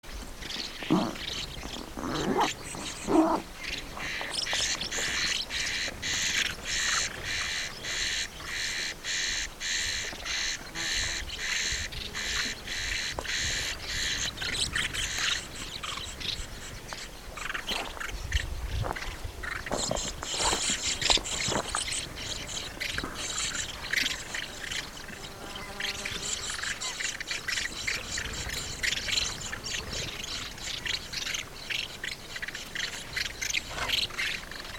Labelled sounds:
Siberian House Martin (Delichon lagopodum)
- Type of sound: call
- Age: juvenile
- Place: Khonuu, Momskiy Natsional'nyy Ulus, Respublika Sakha (Yakutiya), Russian Federation
- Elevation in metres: 200
- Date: 2018-07-10 07:00